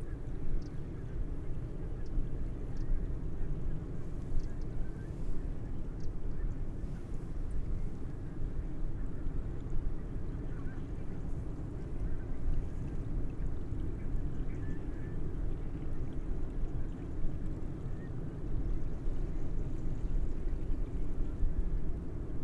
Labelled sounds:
Pink-footed Goose (Anser brachyrhynchus)